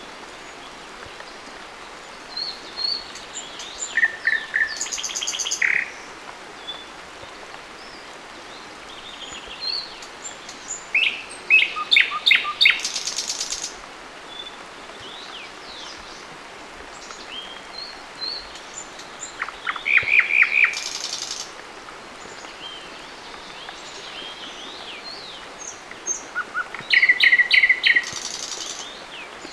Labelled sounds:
Thrush Nightingale (Luscinia luscinia)
- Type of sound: song